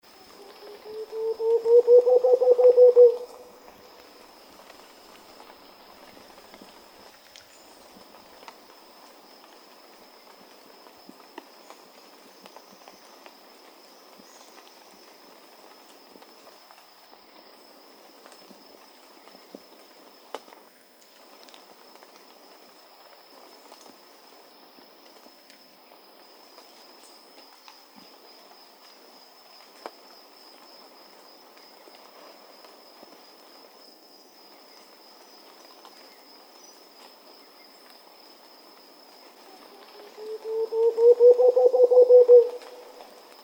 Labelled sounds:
Variegated Antpitta (Grallaria varia)
- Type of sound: song
- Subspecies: intercedens
- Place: RPPN Serra Bonita, Camacan, BA, Brazil
- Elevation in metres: 850
- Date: 2017-04-16 06:30